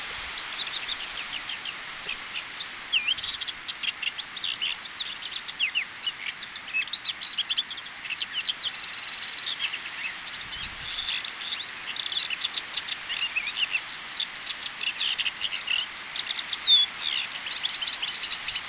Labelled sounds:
Paddyfield Warbler (Acrocephalus agricola)
- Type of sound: song
- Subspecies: septimus
- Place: Odes'ka city council (near Odesa), Kominternivs'kyi district, Odessa Oblast, Ukraine
- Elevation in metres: 0
- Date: 2017-06-24 14:00